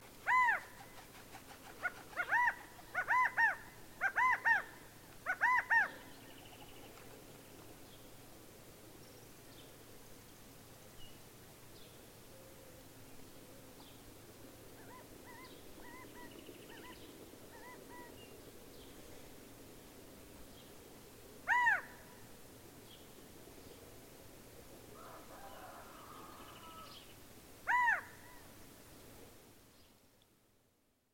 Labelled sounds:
California Quail (Callipepla californica)
- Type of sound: call
- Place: San Pedro de Atacama, El Loa, Antofagasta, Chile
- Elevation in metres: 2400
- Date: 2019-10-18 07:00